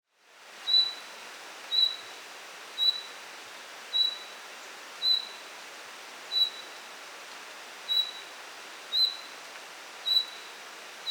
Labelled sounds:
Common Chaffinch (Fringilla coelebs)
- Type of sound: call
- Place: Khakestar, Razavi Khorasan Province, Iran
- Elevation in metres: 1400
- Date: 2022-05-02 06:35